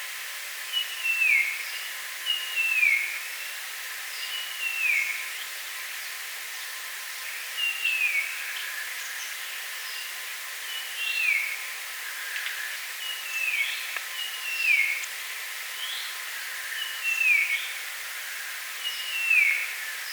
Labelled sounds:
Puff-throated Babbler (Pellorneum ruficeps)
- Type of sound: song
- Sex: male
- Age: adult
- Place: Lower Dibang Valley (near 6 K.M. Point), East Division, Arunachal Pradesh, India
- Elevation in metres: 800
- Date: 2024-02-09 06:00